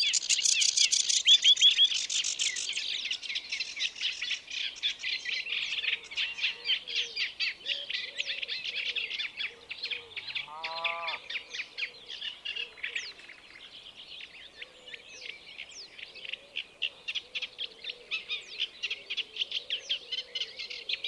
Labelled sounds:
Sedge Warbler (Acrocephalus schoenobaenus)
- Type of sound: song